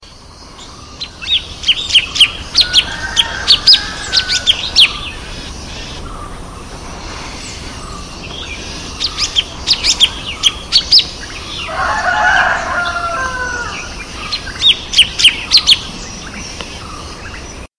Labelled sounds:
Golden-fronted Leafbird (Chloropsis aurifrons)
- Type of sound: Song
- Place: Manipal, India
- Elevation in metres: 117
- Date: 2012-03-18 08:00